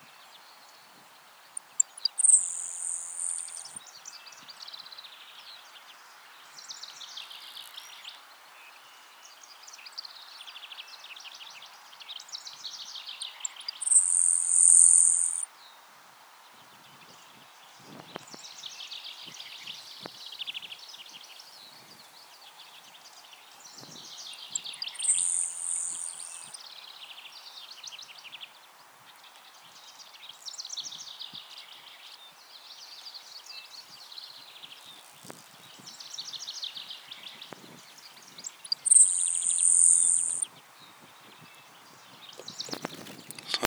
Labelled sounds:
Grasshopper Sparrow (Ammodramus savannarum)
- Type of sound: song